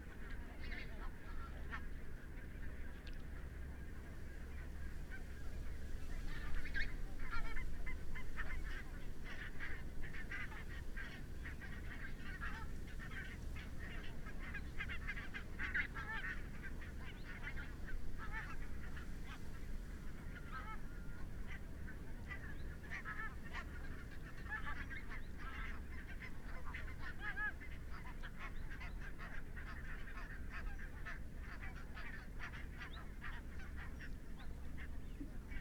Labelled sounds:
Barnacle Goose (Branta leucopsis)